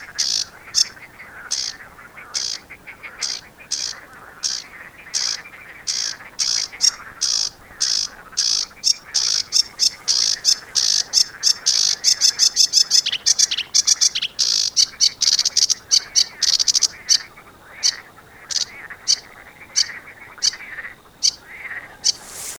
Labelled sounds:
Sedge Warbler (Acrocephalus schoenobaenus)
- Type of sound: song